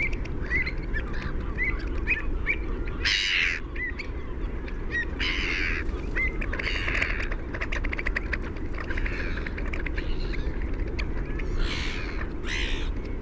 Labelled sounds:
Pied Avocet (Recurvirostra avosetta)
- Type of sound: call